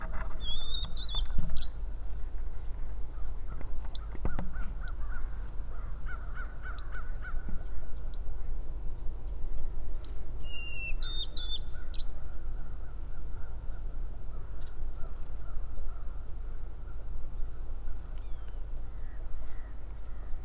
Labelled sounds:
White-crowned Sparrow (Zonotrichia leucophrys)
- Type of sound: alarm call, song
- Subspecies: leucophrys
- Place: 4 (near Plain Dealing), Bossier Parish, Louisiana, United States
- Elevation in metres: 80
- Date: 2014-01-26 07:16
- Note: Fol XC216470 Song, alarm, other